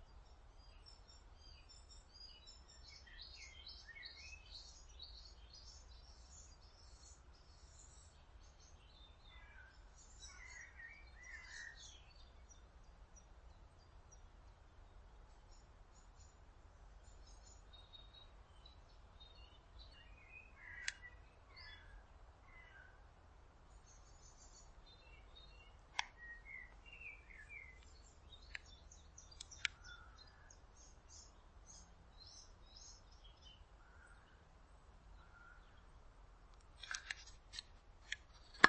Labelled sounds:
Icterine Warbler (Hippolais icterina)
- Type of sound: song